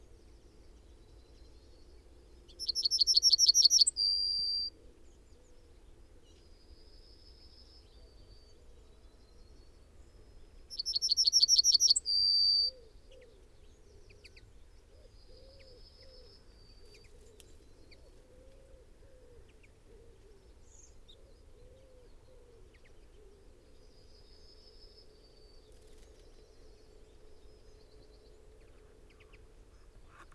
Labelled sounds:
Yellowhammer (Emberiza citrinella)
- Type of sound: song
- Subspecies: citrinella
- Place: Ryedale District, (near Helperthorpe), North Yorkshire, England, United Kingdom
- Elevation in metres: 80
- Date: 2021-08-03 06:07